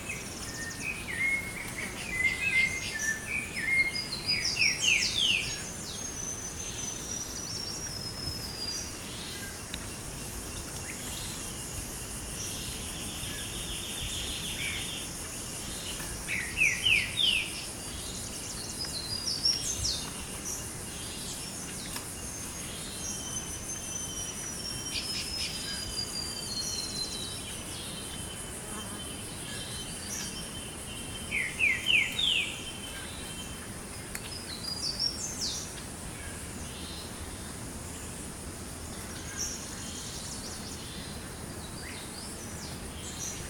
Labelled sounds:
Green-winged Saltator (Saltator similis)